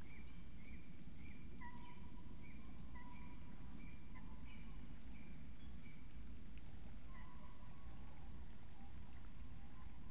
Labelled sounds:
Greater Spotted Eagle (Clanga clanga)